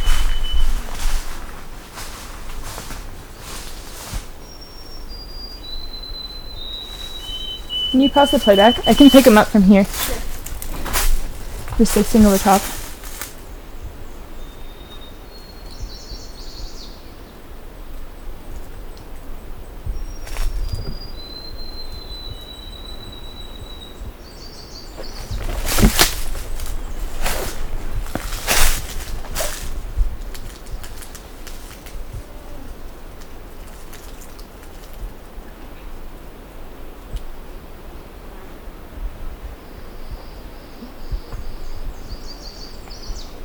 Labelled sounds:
White-throated Sparrow (Zonotrichia albicollis)
- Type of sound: song